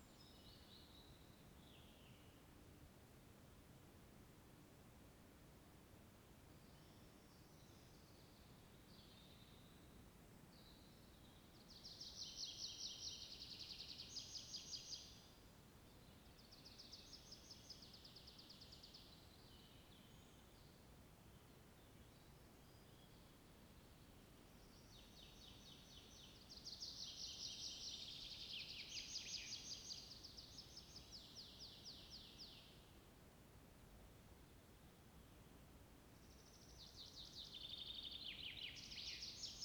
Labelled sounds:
Tree Pipit (Anthus trivialis)
- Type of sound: song